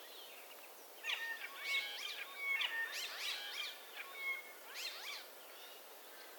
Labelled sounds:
Barred Cuckooshrike (Coracina lineata)
- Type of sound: subsong
- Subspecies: lineata
- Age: adult
- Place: Dayboro, Moreton Bay Region, Queensland, Australia
- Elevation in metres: 50
- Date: 2019-11-03 07:00
- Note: Several birds perched in tree close to food tree (fig) this call (or song?) seems to be an 'interaction' between two birds